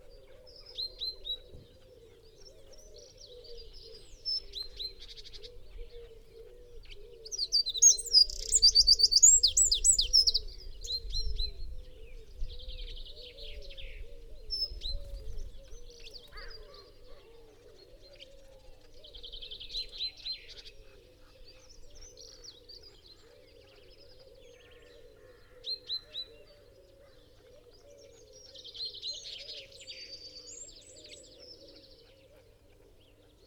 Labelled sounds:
Great Tit (Parus major)
- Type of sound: call